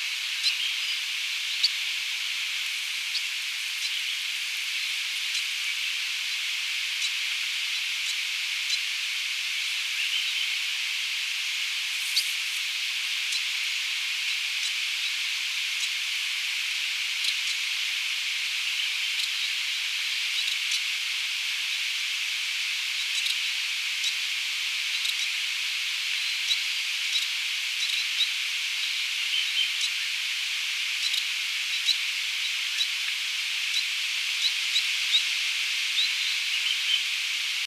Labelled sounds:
White-rumped Munia (Lonchura striata)
- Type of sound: call
- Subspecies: swinhoei
- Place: near Jianning Sanming, Fujian China, China
- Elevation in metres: 600
- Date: 2016-05-11 06:00